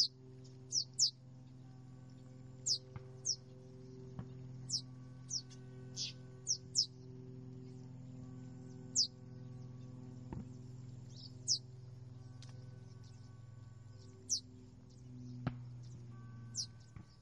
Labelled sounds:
Black-headed Weaver (Ploceus melanocephalus)